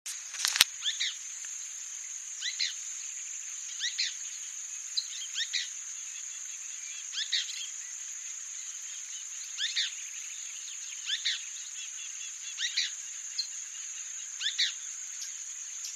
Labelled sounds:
Pale-breasted Spinetail (Synallaxis albescens)
- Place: Ibague, Tolima, Colombia
- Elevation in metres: 900
- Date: 2022-01-30 07:30